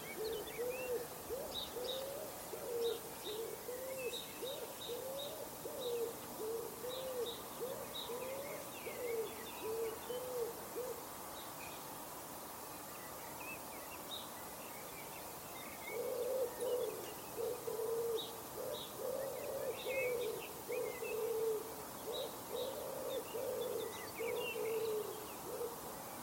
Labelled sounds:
Common Wood Pigeon (Columba palumbus)
- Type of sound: call